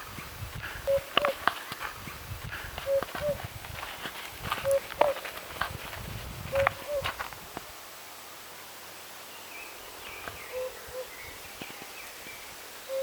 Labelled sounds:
African Cuckoo (Cuculus gularis)
- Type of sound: song
- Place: West Gonja, Northern Region, Ghana
- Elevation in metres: 240
- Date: 2018-05-03 06:30
- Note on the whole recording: Two individuals with the first calling. After the 2nd left, the first became quiet. Both individuals perched in same tree about 7 meters above ground